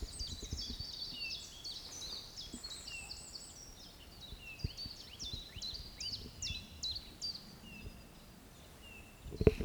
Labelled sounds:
Eurasian Bullfinch (Pyrrhula pyrrhula)
- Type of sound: call
- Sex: male
- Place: Arrondissement de Chaumont (near Richebourg), Haute-Marne, Grand Est, France
- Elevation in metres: 340
- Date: 2022-03-14 11:16